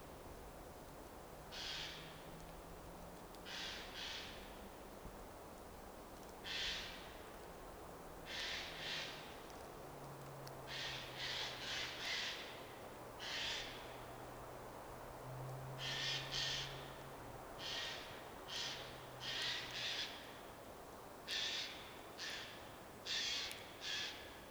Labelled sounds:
Eurasian Jay (Garrulus glandarius)
- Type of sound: call